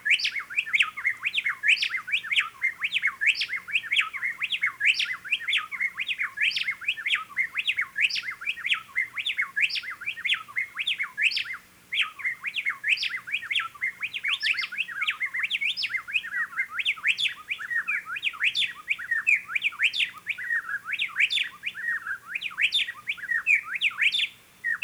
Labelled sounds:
Plain-tailed Wren (Pheugopedius euophrys)
- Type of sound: song